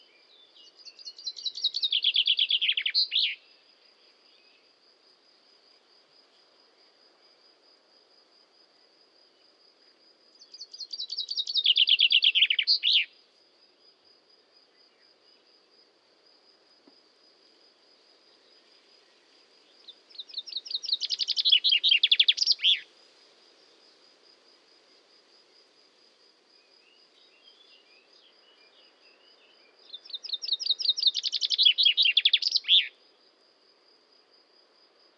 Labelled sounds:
Common Chaffinch (Fringilla coelebs)
- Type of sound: song
- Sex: male
- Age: adult
- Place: Camping de la Pelouse Sarl (near Jaulny), Meurthe-et-Moselle, Grand Est, France
- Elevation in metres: 220
- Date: 2023-05-31 19:00
- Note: HPF 1000Hz -6dB, +6dB